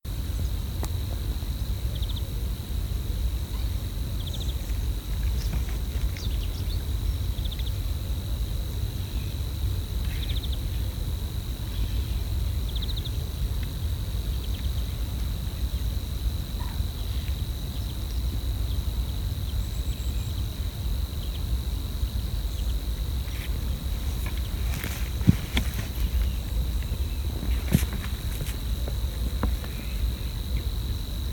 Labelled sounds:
Savi's Warbler (Locustella luscinioides)
- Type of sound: song
- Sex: male
- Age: adult
- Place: Undisclosed, Hampshire, United Kingdom
- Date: 2019-07-16